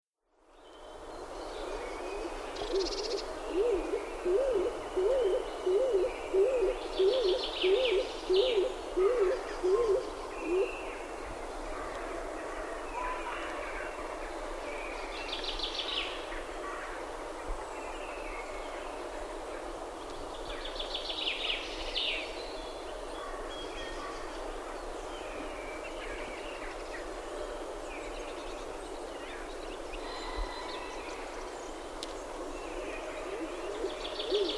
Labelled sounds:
Stock Dove (Columba oenas)
- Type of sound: song
- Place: Mundford, Norfolk, United Kingdom
- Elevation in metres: 20
- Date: 2013-04-03 08:30